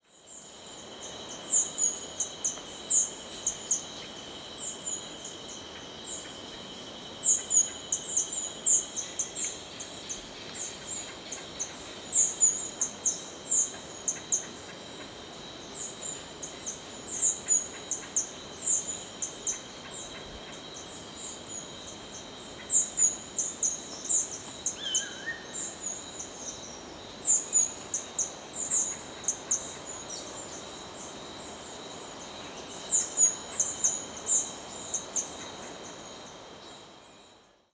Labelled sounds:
Rufous-tailed Hummingbird (Amazilia tzacatl)
- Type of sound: call
- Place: Arena Observatory Lodge, San Ramón, Alajuela Province, Costa Rica
- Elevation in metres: 750
- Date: 2021-11-20 5:21
- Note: Birds calling from near purple flowering bush at sunrise in the fog